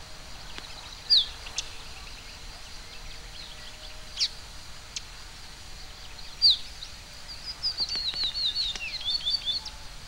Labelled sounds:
Morelet's Seedeater (Sporophila morelleti)
- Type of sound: song